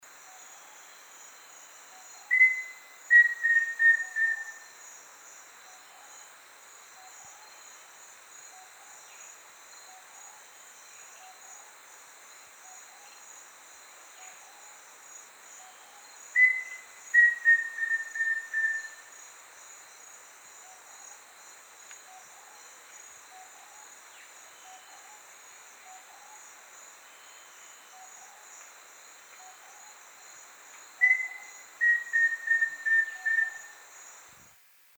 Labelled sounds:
Black-faced Antthrush (Formicarius analis)
- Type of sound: song
- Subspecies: saturatus
- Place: Reserva Rio Claro, Sonson, San Francisco, Antioquia, Colombia
- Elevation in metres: 350
- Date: 2000-09-22 17:21